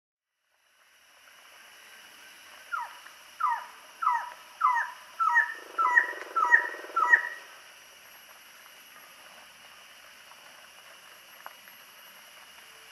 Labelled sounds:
Red-naped Trogon (Harpactes kasumba)